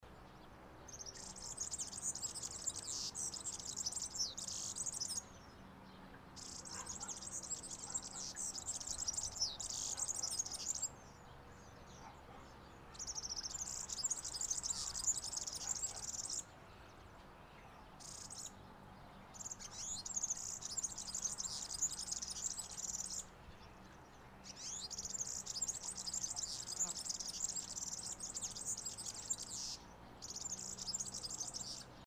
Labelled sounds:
European Serin (Serinus serinus)
- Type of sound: song
- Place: Albatàrrec, Lleida, Catalonia, Spain
- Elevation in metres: 160
- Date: 2009-04-05 18:30